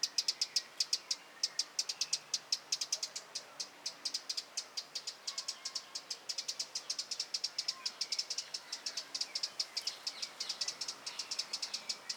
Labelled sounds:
Eurasian Wren (Troglodytes troglodytes)
- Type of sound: call